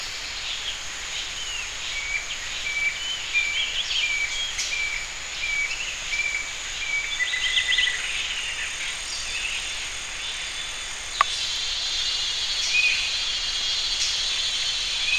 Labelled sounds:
Sclater's Antwren (Myrmotherula sclateri)
- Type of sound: song
- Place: Rio Cristalino Jungle Lodge, Mato Grosso, Brazil
- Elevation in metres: 200
- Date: 2005-07-25 10:30
- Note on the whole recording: ID certainty 100%. (Archiv. tape 375 side A track 36 seq. A)